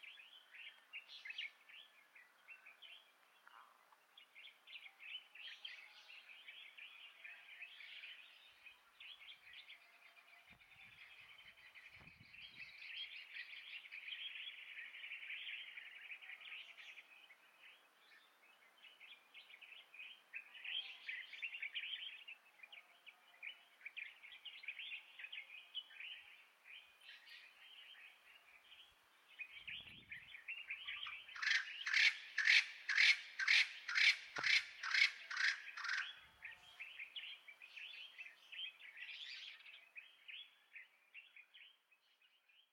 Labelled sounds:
Double-spurred Spurfowl (Pternistis bicalcaratus)
- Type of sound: song